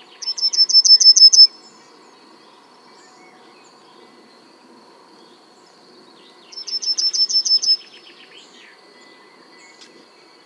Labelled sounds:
Yellowhammer (Emberiza citrinella)
- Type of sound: song